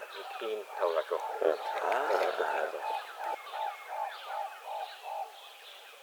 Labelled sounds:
Guinea Turaco (Tauraco persa)
- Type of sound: call, song
- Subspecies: persa
- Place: Bouna, Savanes, Ivory Coast
- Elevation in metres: 200
- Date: 2018-01-26 06:30
- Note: one call series of this species - unfortunately spoiled by us talking